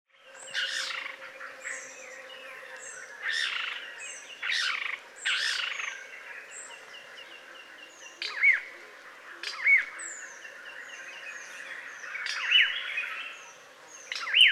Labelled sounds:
Black-backed Puffback (Dryoscopus cubla)
- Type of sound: call
- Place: Nyachisala Forest, Kakoma, Mwinilunga, Northwestern Province, Zambia
- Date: 2019-09-18 06:30